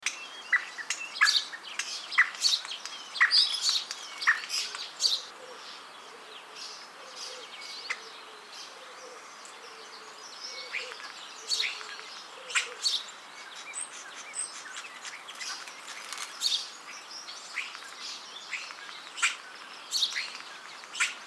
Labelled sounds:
Common Starling (Sturnus vulgaris)
- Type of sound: song
- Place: Cape Saint Francis Resort area, Western District, Eastern Cape, South Africa
- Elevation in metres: 10
- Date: 2019-11-15 05:10